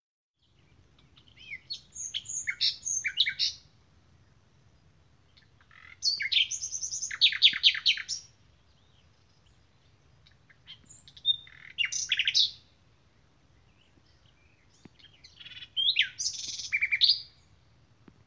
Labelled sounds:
Common Nightingale (Luscinia megarhynchos)
- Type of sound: song
- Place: Lauzun, Lot-et-Garonne, Nouvelle-Aquitaine, France
- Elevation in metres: 90
- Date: 2018-05-07 11:00